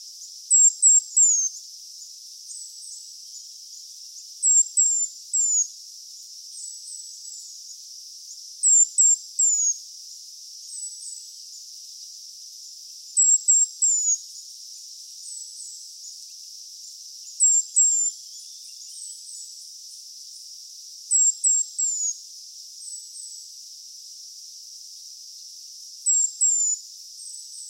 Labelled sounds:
Black-belted Flowerpecker (Dicaeum haematostictum)
- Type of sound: song
- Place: Valencia, Negros Oriental, Central Visayas, Philippines
- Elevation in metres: 480
- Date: 2016-05-16 10:30